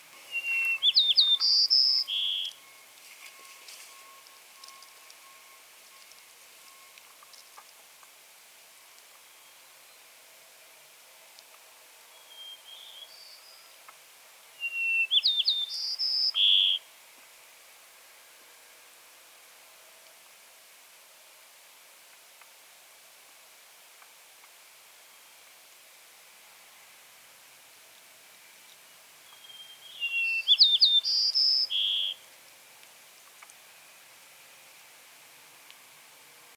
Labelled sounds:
White-crowned Sparrow (Zonotrichia leucophrys)
- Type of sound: song